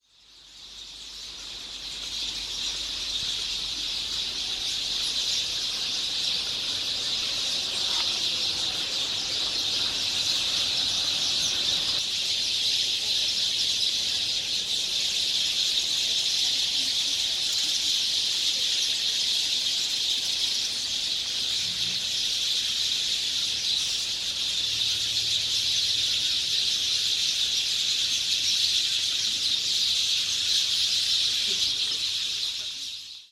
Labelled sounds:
House Sparrow (Passer domesticus)
- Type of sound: call
- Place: Estuário do Âncora, Caminha, Viana do Castelo, Portugal
- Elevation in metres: 0
- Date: 2022-09-30 18:41